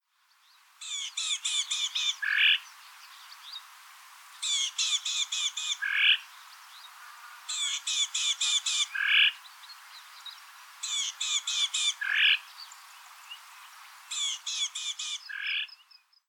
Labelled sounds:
Rattling Cisticola (Cisticola chiniana)
- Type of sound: call
- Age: adult
- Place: City of Matlosana (near Klerksdorp), Southern DC, North West, South Africa
- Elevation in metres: 1300
- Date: 2020-03-06 17:00